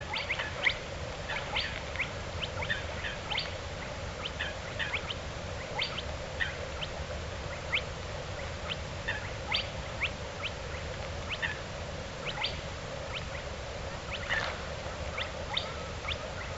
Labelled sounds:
Spotted Crake (Porzana porzana)
- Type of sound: song
- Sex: male
- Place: Poretskiy rayon, Chuvashia, Russian Federation
- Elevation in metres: 90
- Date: 2013-04-20 23:30
- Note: On the spring migration during ice and river flooding